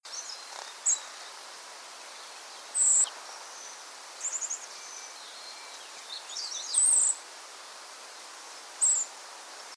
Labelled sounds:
Yellow-crowned Flowerpecker (Dicaeum anthonyi)
- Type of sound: call
- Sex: male
- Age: adult
- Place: Hungduan, Ifugao, Cordillera Administrative Region, Philippines
- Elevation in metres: 1900
- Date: 1985-03-04 06:40
- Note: One male perched in low trees at edge of forest at Mount Polis Pass